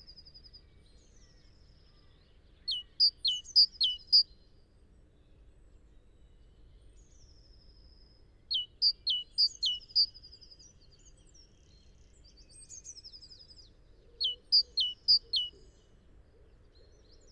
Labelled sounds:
Great Tit (Parus major)
- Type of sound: song